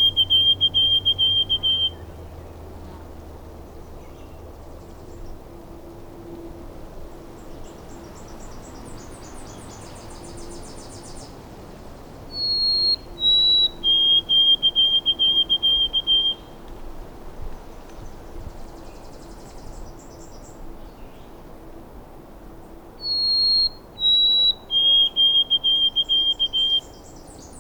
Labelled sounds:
White-throated Sparrow (Zonotrichia albicollis)
- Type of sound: song